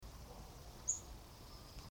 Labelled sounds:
Ashy-throated Warbler (Phylloscopus maculipennis)
- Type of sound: call
- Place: Tashiding, West Sikkim, India
- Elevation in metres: 1400
- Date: 2016-01-10 08:00